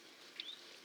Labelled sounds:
Wallcreeper (Tichodroma muraria)
- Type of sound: flight call
- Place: Le Reposoir, Haute-Savoie, Auvergne-Rhône-Alpes, France
- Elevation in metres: 1900
- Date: 2020-06-11 07:00